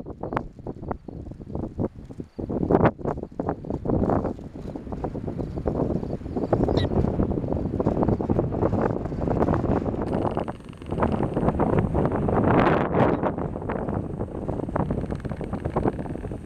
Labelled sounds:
Whiskered Tern (Chlidonias hybrida)
- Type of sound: flight call